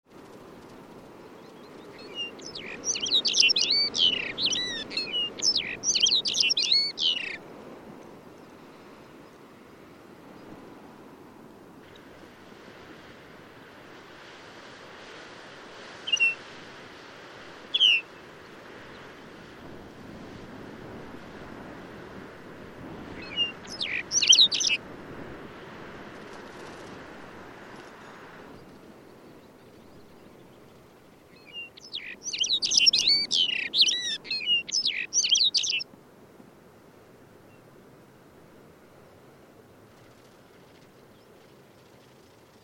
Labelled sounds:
Lapland Longspur (Calcarius lapponicus)
- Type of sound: call, song
- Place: Tavvavuoma, Lappland, Sweden
- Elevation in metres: 547
- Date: 2010-06-22 10:34